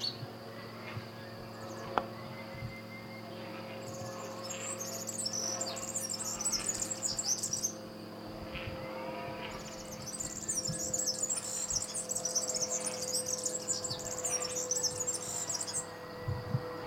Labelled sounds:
European Serin (Serinus serinus)
- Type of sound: song